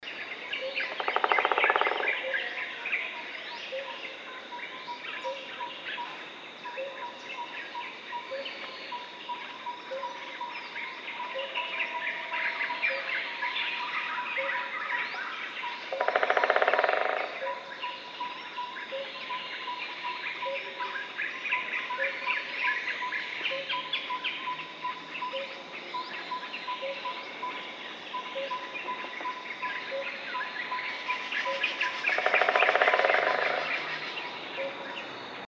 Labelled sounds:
Yellow-crested Woodpecker (Chloropicus xantholophus)
- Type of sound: drumming
- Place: Rondo Retreat garden and nearby trail system, Kakamega Forest, Kakamega County, Kenya
- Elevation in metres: 1600
- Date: 2018-11-22 08:12